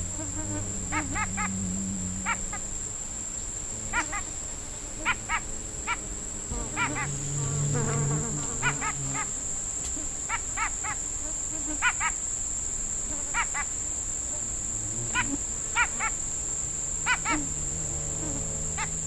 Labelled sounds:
Campina Thrush (Turdus arthuri)